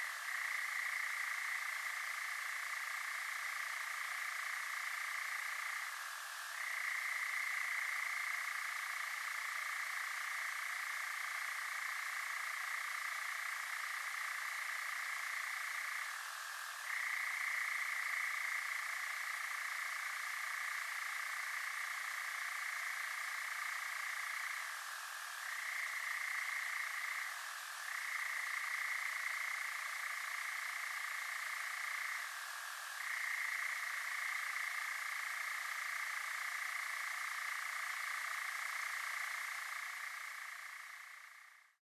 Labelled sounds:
European Nightjar (Caprimulgus europaeus)
- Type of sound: song